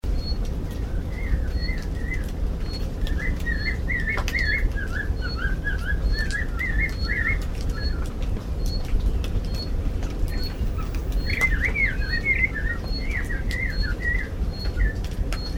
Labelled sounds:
Red-capped Robin-Chat (Cossypha natalensis)
- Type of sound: mimicry, song
- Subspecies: natalensis
- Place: Bazley Beach, Ugu District Municipality, KwaZulu-Natal, South Africa
- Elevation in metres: 50
- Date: 2016-08-21 07:30
- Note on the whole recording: The call consists of mimicry, first of African Crowned Eagle (Stephanoaetus coronatus) and then numerous other recognisable and non-recognisable calls. The sound clip was normalised only to improve volume of cell-phone recording. The bird was low down in Coastal Forest shrubbery. Early morning rainfall and insect / tree frog calls make up background sound